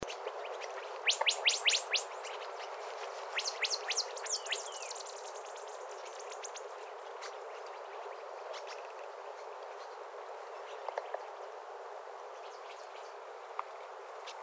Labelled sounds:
Tit-like Dacnis (Xenodacnis parina)
- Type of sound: call, song
- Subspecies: parina
- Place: Above Chilifruta, Junin dept., Peru
- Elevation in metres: 3700
- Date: 2010-05-18 09:30
- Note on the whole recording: Natural songs and quiet "siskin-like" calls from several individuals foraging in dense Gynoxys in treeline shrub woodland by jalca